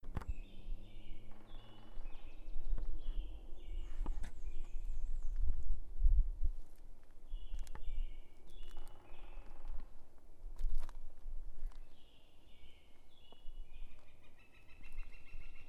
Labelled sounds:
Northern Flicker (Colaptes auratus)
- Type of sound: call, drumming
- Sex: male
- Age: adult
- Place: Cavan-Monaghan (near Peterborough), Peterborough County, Ontario, Canada
- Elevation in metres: 190
- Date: 2020-05-09 09:00